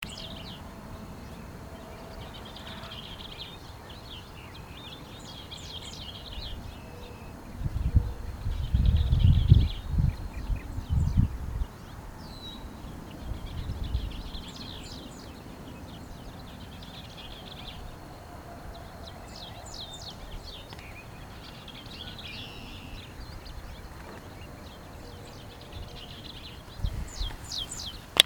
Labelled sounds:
Bell's Vireo (Vireo bellii)
- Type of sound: song
- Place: Frisco, Denton County, Texas, United States
- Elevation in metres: 170
- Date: 2018-06-18 09:30